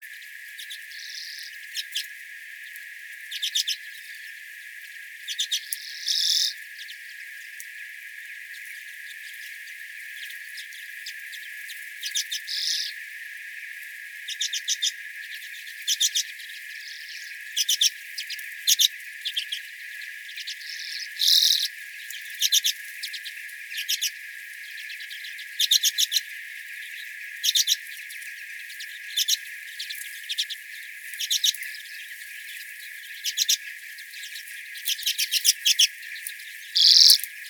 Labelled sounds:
Common Redpoll (Acanthis flammea)
- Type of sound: call, flight call, song
- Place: Cheboksary, gorod Cheboksary, Chuvash Republic, Russian Federation
- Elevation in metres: 150
- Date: 2014-04-01 09:00